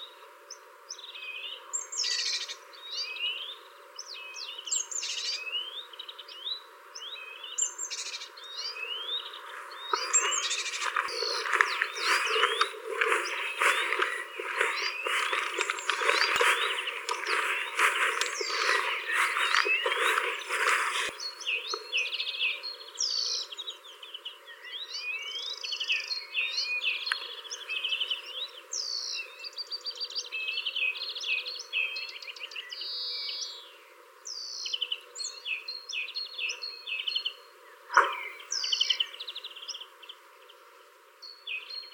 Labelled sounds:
European Greenfinch (Chloris chloris)